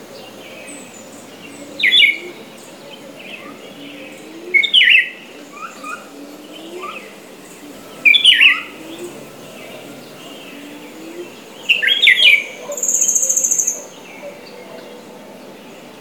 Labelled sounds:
Red-whiskered Bulbul (Pycnonotus jocosus)